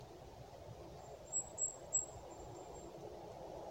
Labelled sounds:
Common Firecrest (Regulus ignicapilla)
- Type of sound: call
- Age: adult
- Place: Kupina, Velika Kopanica, Općina Oprisavci, Brod-Posavina County, Croatia
- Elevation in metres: 80
- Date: 2021-12-21 13:00
- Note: three birds foraging in scrub; wintering